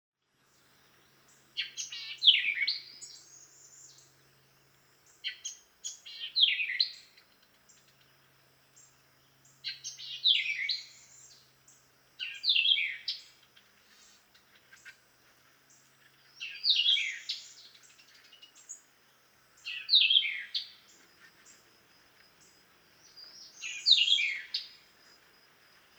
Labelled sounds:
White-eyed Vireo (Vireo griseus)
- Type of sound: song
- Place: Three Lakes WMA, near Lake Marian, Osceola County, Florida, United States
- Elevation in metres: 20
- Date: 2014-04-22 10:58
- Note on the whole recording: Same bird as earlier recording XC192757